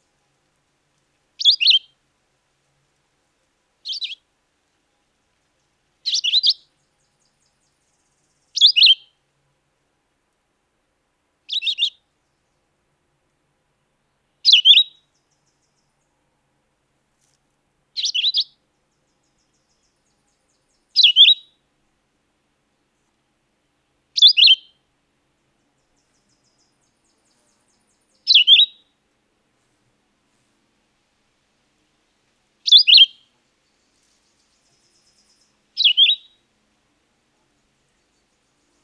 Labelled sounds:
Philadelphia Vireo (Vireo philadelphicus)
- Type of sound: song